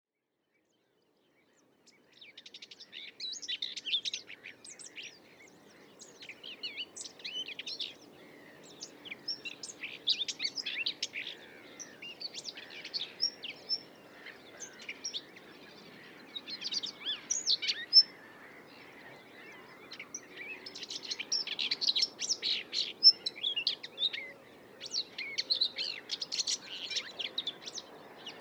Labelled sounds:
Common Whitethroat (Curruca communis)
- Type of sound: alarm call, song
- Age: adult
- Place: Daviaud - Journal Blanc ouest, France
- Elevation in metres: 0
- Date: 2023-04-19 09:30